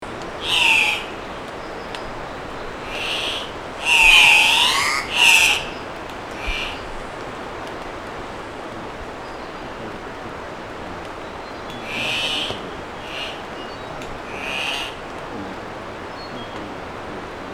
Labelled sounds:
Andean Cock-of-the-rock (Rupicola peruvianus)
- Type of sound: lekking
- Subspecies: sanguinolentus
- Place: Paz de las Aves, Pichincha, Ecuador
- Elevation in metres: 1900
- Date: 2008-01-02 06:10